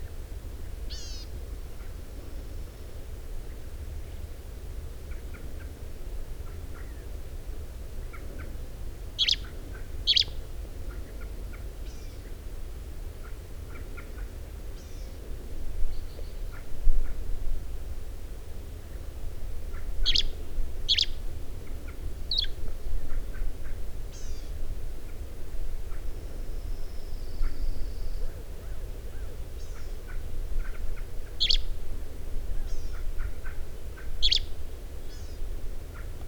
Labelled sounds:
American Grey Flycatcher (Empidonax wrightii)
- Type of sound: song